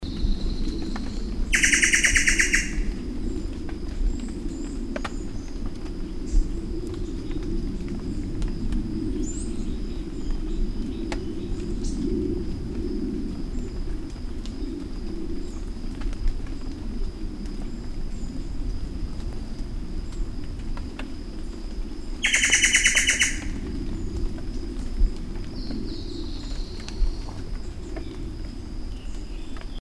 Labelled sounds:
Giant Antshrike (Batara cinerea)
- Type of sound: song
- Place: Parque Estadual Intervales, SP, Brazil
- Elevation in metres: 800
- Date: 2008-04-07 09:45